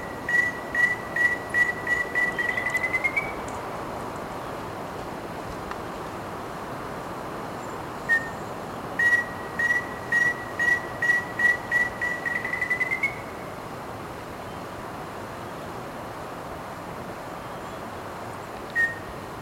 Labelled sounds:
Chestnut-naped Antpitta (Grallaria nuchalis)
- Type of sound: song